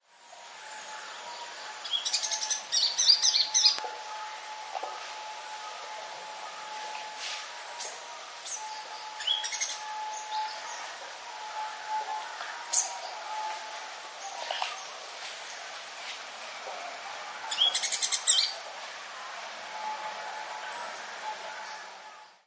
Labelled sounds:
Purple-rumped Sunbird (Leptocoma zeylonica)
- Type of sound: call
- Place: Kodampilly, Ernakulam, Kerala, India
- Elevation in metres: 30
- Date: 2015-11-21 10:30